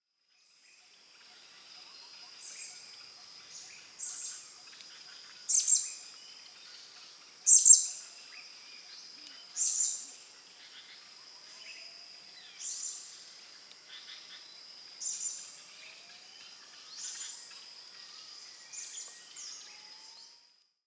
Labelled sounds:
Vernal Hanging Parrot (Loriculus vernalis)
- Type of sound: flight call
- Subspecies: vernalis
- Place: Thikhong Substation, Thung Yai Naresuan Wildlife Sanctuary, Thailand
- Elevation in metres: 800
- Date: 2017-12-09 07:30